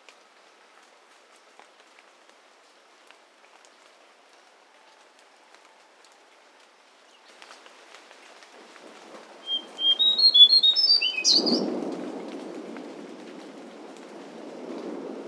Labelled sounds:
Lesser Shortwing (Brachypteryx leucophris)
- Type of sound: song